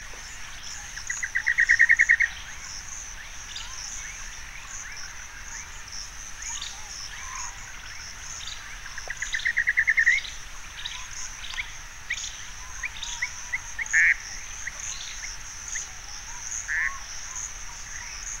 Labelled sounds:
Least Nighthawk (Chordeiles pusillus)